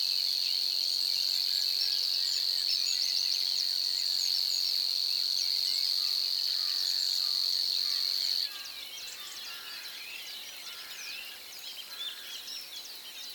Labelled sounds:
Savi's Warbler (Locustella luscinioides)